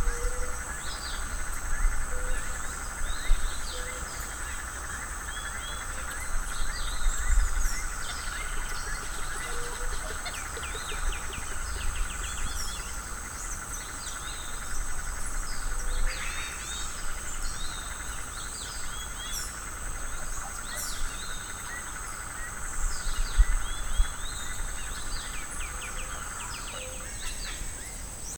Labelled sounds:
Greater Ani (Crotophaga major)
- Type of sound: song